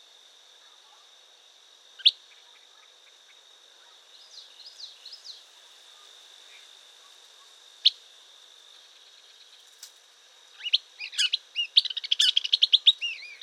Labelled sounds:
Western Kingbird (Tyrannus verticalis)
- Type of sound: call